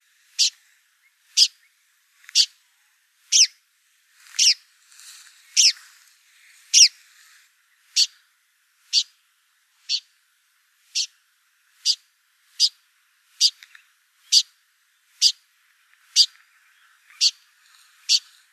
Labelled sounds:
Blyth's Pipit (Anthus godlewskii)
- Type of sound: alarm call, call
- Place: Ulz Gol, Mongolia
- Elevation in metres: 1000
- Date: 2010-07-31 10:00